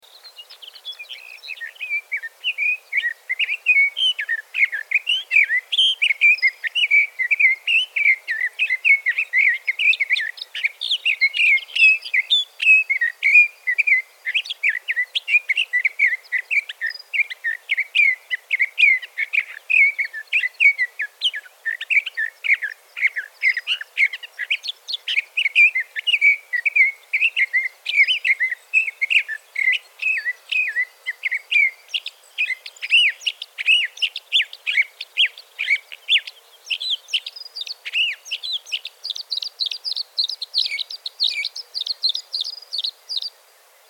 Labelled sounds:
Sage Thrasher (Oreoscoptes montanus)
- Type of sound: song
- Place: Moffat County, Colorado, United States
- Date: 2007-06-04 09:00